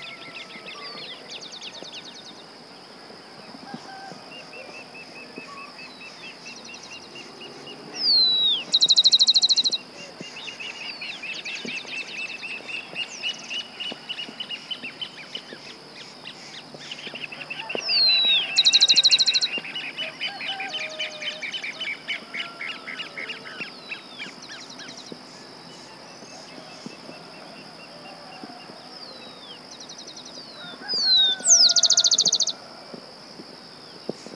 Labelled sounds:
Rufous-collared Sparrow (Zonotrichia capensis)
- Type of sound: song